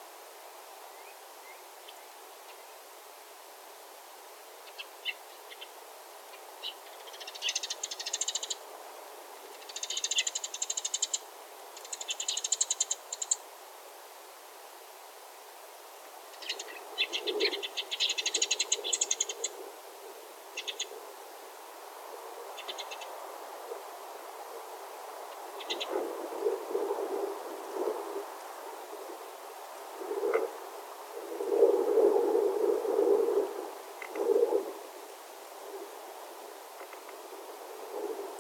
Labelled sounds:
Eurasian Tree Sparrow (Passer montanus)